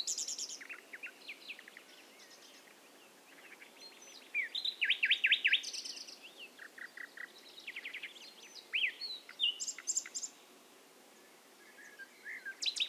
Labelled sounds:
Common Nightingale (Luscinia megarhynchos)
- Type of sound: song